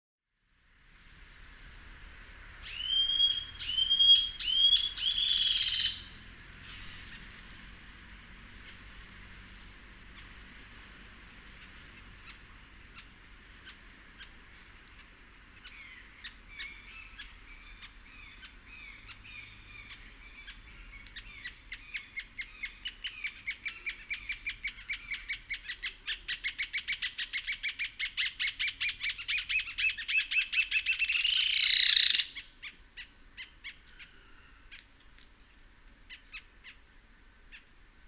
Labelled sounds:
Rufous-tailed Jacamar (Galbula ruficauda)
- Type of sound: call
- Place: PN Tikal, Petén, Guatemala
- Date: 2024-02-19 16:00